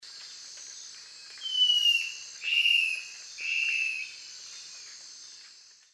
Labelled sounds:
Black-spotted Bare-eye (Phlegopsis nigromaculata)
- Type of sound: song
- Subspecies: bowmani
- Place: Borba, Amazonas, Brazil
- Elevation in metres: 30
- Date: 2004-08-16 07:19